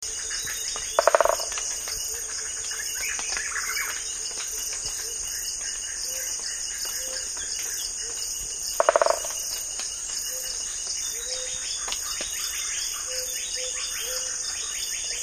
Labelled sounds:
Fire-bellied Woodpecker (Chloropicus pyrrhogaster)
- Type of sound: drumming
- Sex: female
- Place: Kakum National Park, Ghana
- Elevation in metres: 200
- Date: 2013-01-12 08:00
- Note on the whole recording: Female drumming on dead trees In farm-bush by rainforest